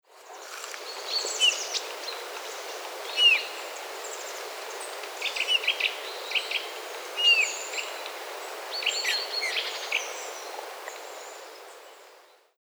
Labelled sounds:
Eurasian Bullfinch (Pyrrhula pyrrhula)
- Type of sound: call
- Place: Naturpark Stromberg-Heuchelberg, Baden-Württemberg, Germany
- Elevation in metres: 380
- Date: 2014-10-27